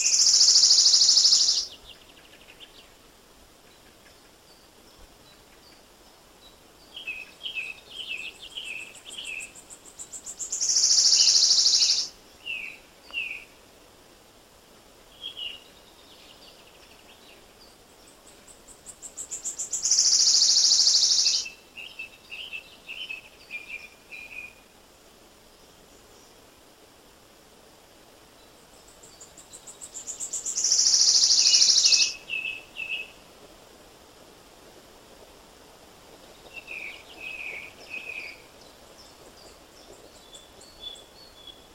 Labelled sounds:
Wood Warbler (Phylloscopus sibilatrix)